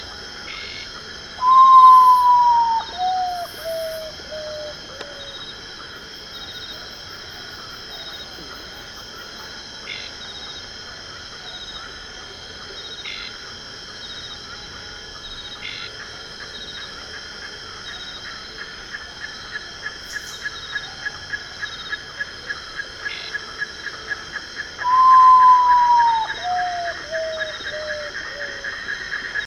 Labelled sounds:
Common Potoo (Nyctibius griseus)
- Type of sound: song
- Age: adult
- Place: São Francisco do Sul, Santa Catarina, Brazil
- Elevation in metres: 20
- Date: 2020-01-13 20:32